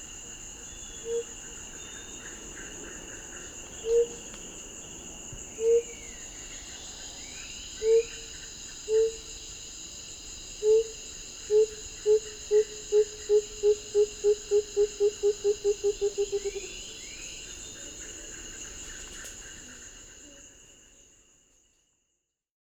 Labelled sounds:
Blue-headed Wood Dove (Turtur brehmeri)
- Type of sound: song